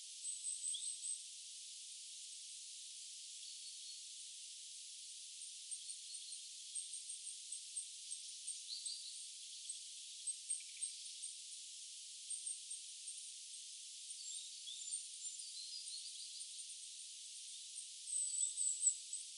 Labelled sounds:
Goldcrest (Regulus regulus)
- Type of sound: call